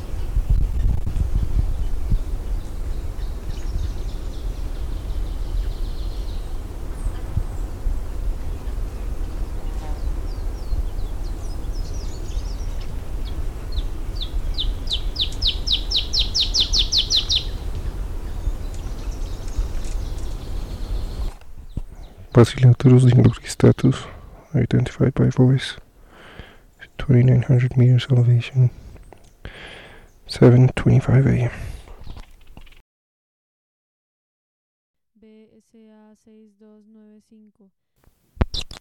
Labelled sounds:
Black-crested Warbler (Myiothlypis nigrocristata)